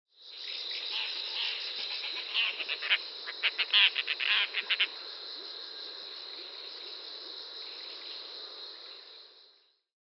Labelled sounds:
Oriental Dollarbird (Eurystomus orientalis)
- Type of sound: song
- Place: Yambaru area, Okinawa, Japan
- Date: 2015-05-29 6:30